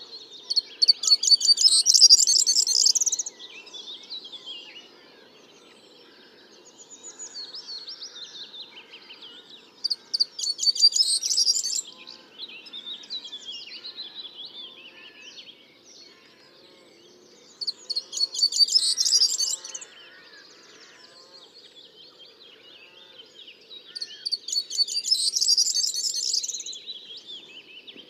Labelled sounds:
Corn Bunting (Emberiza calandra)
- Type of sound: song